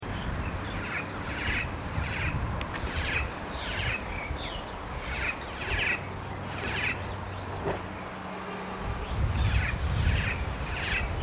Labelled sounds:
Black-faced Cuckooshrike (Coracina novaehollandiae)
- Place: Coburg, Moreland City, Victoria, Australia
- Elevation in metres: 60
- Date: 2021-08-19 13:00
- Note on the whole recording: A single bird calling from a tree in a suburban yard